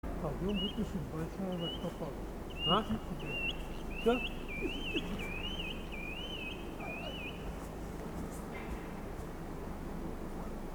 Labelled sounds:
Spotted Redshank (Tringa erythropus)
- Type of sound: song
- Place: Purovsky District, Yamalo-Nenets Autonomous Okrug, Russian Federation
- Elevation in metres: 60
- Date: 2018-06-05 17:30